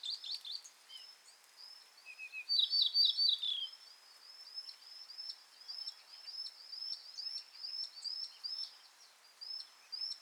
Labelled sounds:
Bluethroat (Luscinia svecica)
- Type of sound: song